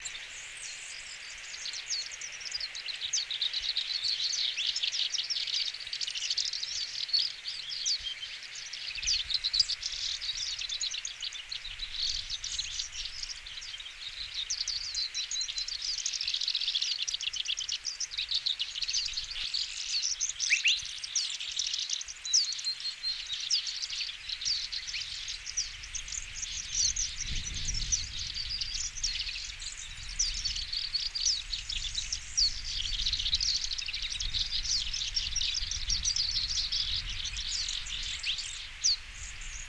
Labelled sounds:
Brewer's Sparrow (Spizella breweri)
- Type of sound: call, song
- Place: Saguaro National Park, AZ, United States
- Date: 2007-02-19 08:45
- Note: ID certainty 100%. (Archiv. tape 500 side A track 427 seq. B)